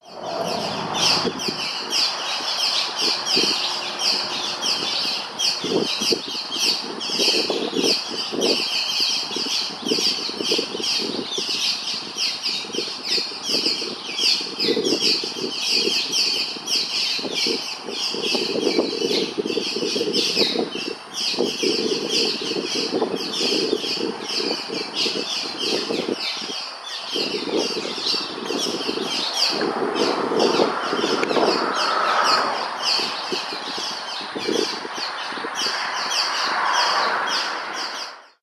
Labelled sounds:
Cave Swallow (Petrochelidon fulva)
- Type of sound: call
- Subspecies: pallida
- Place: Edinburg, Hidalgo County, Texas, United States
- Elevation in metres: 20
- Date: 2016-04-06 18:43